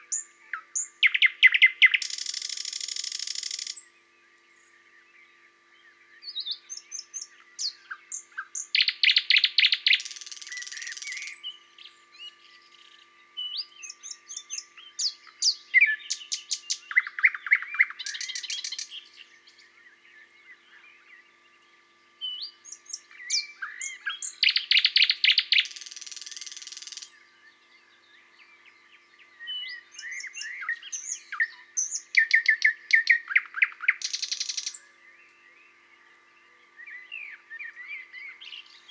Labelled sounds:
Thrush Nightingale (Luscinia luscinia)